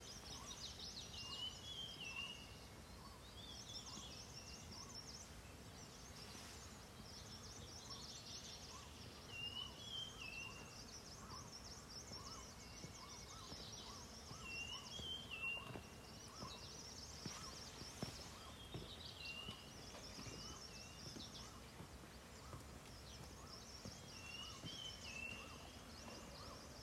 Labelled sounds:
Rusty-fronted Barwing (Actinodura egertoni)
- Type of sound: song
- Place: Linjiapu, Baoshan, Yunnan, China
- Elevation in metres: 2200
- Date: 2022-05-18 10:34